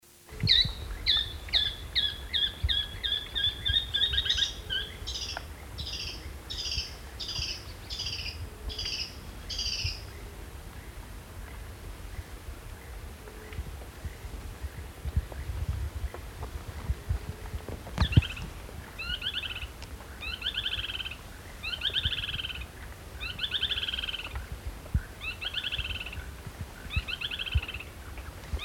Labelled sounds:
Brown-rumped Tapaculo (Scytalopus latebricola)
- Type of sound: call, female song, song
- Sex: male
- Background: Turdus fuscater (calls), Henicorhina (song)
- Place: Magdalena: San Lorenzo ridge, Sierra Nevada de Santa Marta, Colombia
- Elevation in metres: 2220
- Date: 2007-02-11 07:57
- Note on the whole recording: First s natural, rest after playback. Humid forest. Krabbe (2008) cuts 16 and 19. Tape reference: B 6-8, 9-33, -34